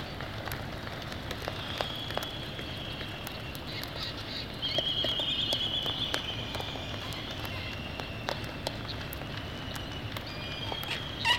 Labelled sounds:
Laysan Albatross (Phoebastria immutabilis)